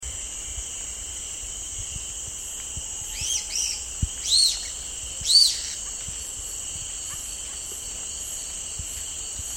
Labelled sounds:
Orange-eyed Flatbill (Tolmomyias traylori)
- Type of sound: song
- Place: Tierra Blanca, Loreto, Peru
- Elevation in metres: 170
- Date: 2013-06-14